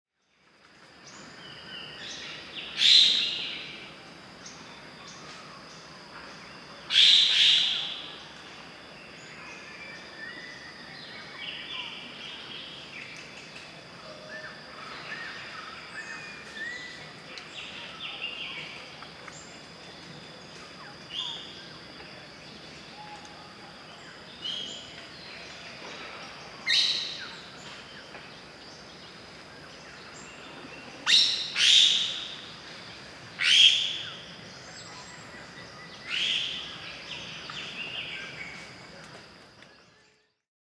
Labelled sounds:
Plum-headed Parakeet (Psittacula cyanocephala)
- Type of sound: call
- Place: Bardiya National Park, Bardiya, Lumbini Province, Nepal
- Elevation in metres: 170
- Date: 2023-02-27 07:30